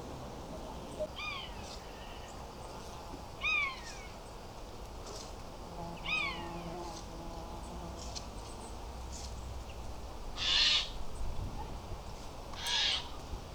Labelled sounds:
Eurasian Jay (Garrulus glandarius)